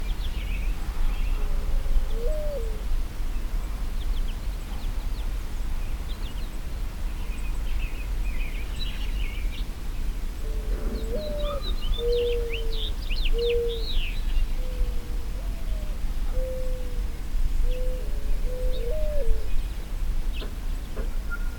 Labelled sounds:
Mourning Dove (Zenaida macroura)
- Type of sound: song
- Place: Michigan, St. Clair County, United States
- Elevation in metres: 250
- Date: 2008-05-29